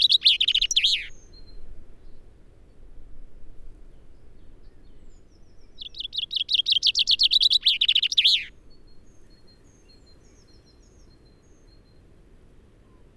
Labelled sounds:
Common Chaffinch (Fringilla coelebs)